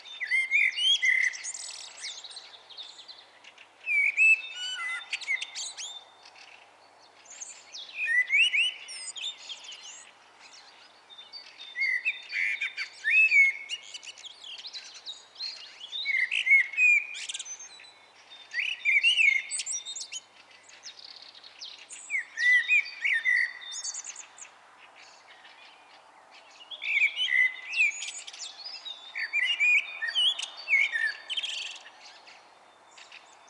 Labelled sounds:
Common Blackbird (Turdus merula)
- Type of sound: song